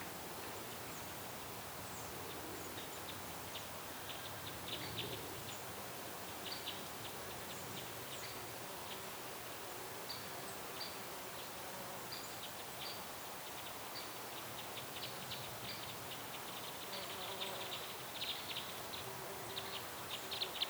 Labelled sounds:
Red Crossbill (Loxia curvirostra)